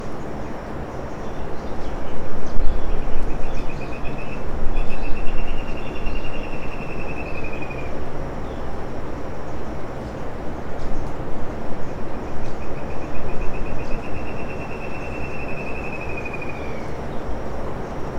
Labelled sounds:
Straight-billed Woodcreeper (Dendroplex picus)
- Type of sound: song
- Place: Falls of the Madiera, Pando/Beni, BO, Bolivia
- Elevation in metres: 150
- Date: 2005-10-27 08:20
- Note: track T276. Habitat: Island. Weather: Hot, humid. Perch height: ?m. Distance to observer: 20m. Id-ed by: Voice. Sex of main vocalizer: ?. Number vocalizing: 1